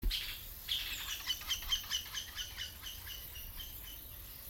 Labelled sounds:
Syrian Woodpecker (Dendrocopos syriacus)
- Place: Eğirdir, Eğirdir, Isparta, Turkey
- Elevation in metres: 900
- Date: 2021-07-01 10:14
- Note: A few individuals were feeding on poplar trees